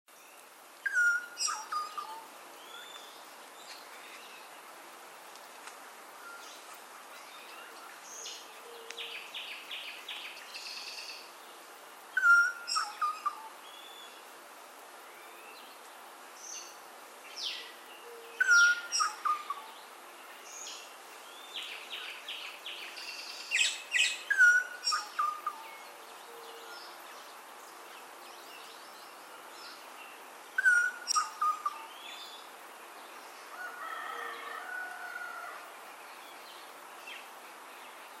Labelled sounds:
Yellow-rumped Cacique (Cacicus cela)
- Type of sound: call, song
- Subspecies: flavicrissus
- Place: Cerro Blanco Reserva, Guayas, Ecuador
- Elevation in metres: 200
- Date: 2004-01-28 07:50
- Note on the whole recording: Natural vocalizations from a group in leafed-out dense deciduous forest. Bird on mic perched about 8-9m up. Apparently this taxon has no mimicry in its repertoire, and sounds much more like Central American birds than like nominate cela from Amazonia. Someone needs to study this complex!